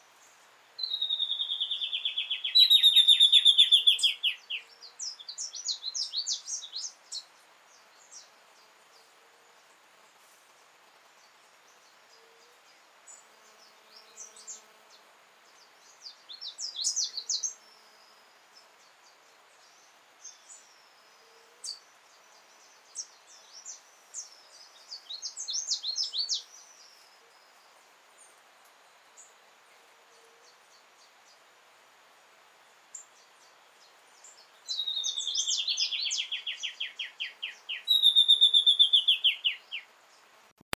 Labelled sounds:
White-bellied Antbird (Myrmeciza longipes)